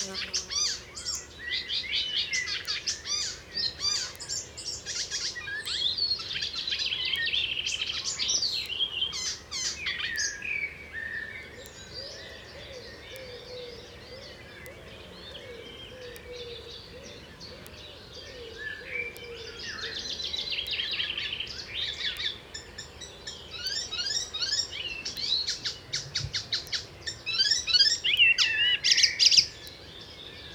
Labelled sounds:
Icterine Warbler (Hippolais icterina)
- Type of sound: song